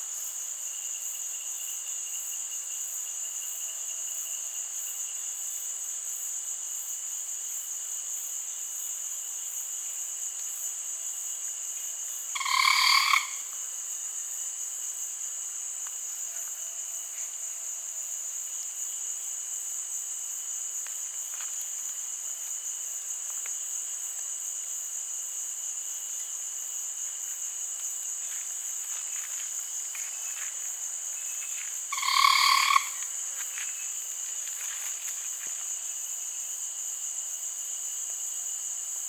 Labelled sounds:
Rufous-sided Broadbill (Smithornis rufolateralis)